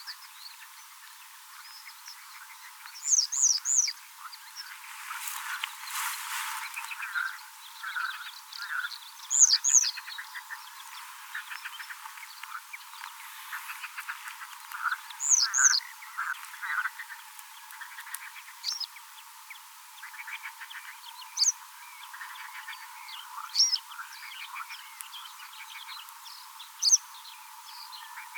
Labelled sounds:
Western Yellow Wagtail (Motacilla flava)
- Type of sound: song